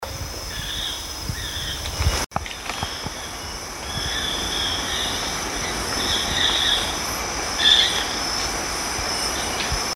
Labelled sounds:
Blue-fronted Parrotlet (Touit dilectissimus)
- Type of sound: call
- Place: Reserva La Forzosa (Vereda Roble arriba), Anori, Antioquia, Colombia
- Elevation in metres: 1800
- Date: 2000-06-04 10:00